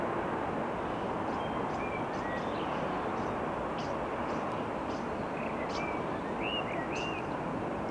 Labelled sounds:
Common Starling (Sturnus vulgaris)
- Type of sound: nocturnal flight call
- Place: Arrondissement de Meaux (near Mouroux), Seine-et-Marne, Île-de-France, France
- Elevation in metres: 110
- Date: 2024-02-23 06:39